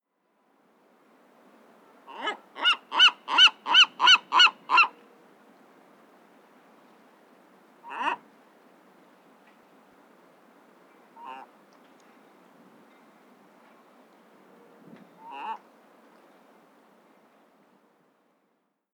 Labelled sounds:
Western Gull (Larus occidentalis)
- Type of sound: call, long call
- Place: Morro Bay State Park Campground (near Morro Bay), San Luis Obispo County, California, United States
- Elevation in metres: 0
- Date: 2021-04-11 17:38